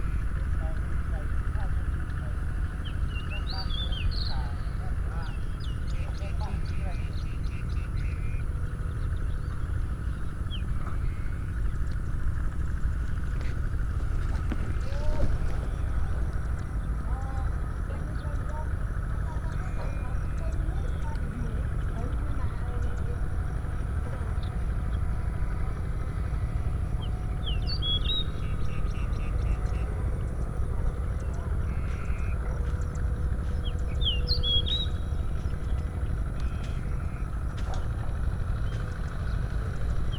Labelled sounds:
Pied Bush Chat (Saxicola caprata)
- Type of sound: song